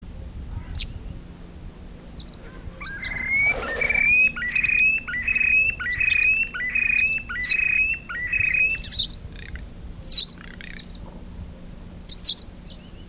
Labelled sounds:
Terek Sandpiper (Xenus cinereus)
- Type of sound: song
- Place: Mariinsko-Posadskiy rayon, Chuvashia, Russian Federation
- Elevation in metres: 50
- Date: 2017-05-23 22:00